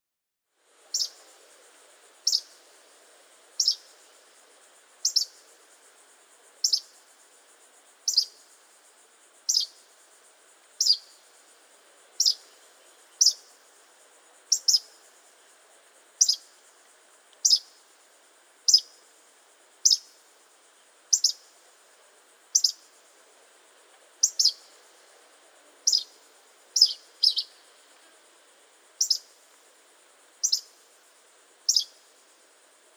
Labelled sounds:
Northern Cardinal (Cardinalis cardinalis)
- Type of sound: call
- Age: juvenile
- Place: Black Point Wildlife Drive, Merritt Island NWR, Florida, United States
- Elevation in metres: 0
- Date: 2013-07-16 12:26
- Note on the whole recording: tailess and barely out of nest